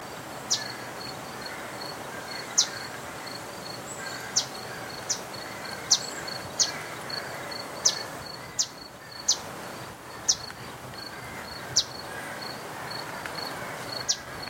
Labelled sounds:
American Yellow Warbler (Setophaga aestiva)
- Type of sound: call
- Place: Peterborough, Peterborough County, Ontario, Canada
- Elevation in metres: 220
- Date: 2016-08-09 12:30
- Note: Calling from scrub along rail bed. Pretty sure this is Yellow Warbler but better confirm